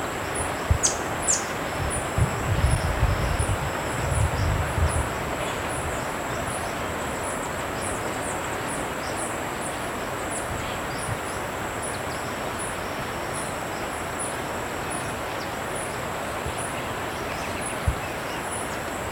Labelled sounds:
Yellow-green Tanager (Bangsia flavovirens)
- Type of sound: call